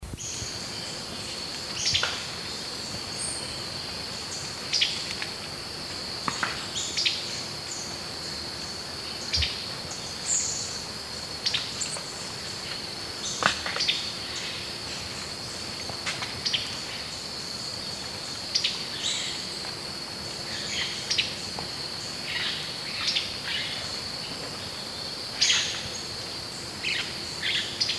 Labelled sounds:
Summer Tanager (Piranga rubra)
- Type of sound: call
- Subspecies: rubra
- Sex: male
- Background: Anabacerthia striaticollis (calls), unknown (call), Pionus sordidus (call)
- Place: Magdalena: San Lorenzo ridge, Sierra Nevada de Santa Marta, Colombia
- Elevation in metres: 1800
- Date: 2007-02-08 06:40
- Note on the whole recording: Humid forest. Krabbe (2008) cut 2. Tape reference: A 195-205